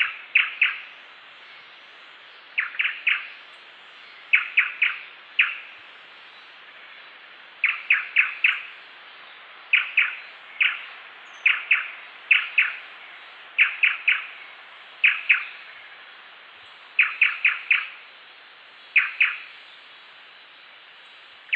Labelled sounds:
Blue-backed Manakin (Chiroxiphia pareola)
- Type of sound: call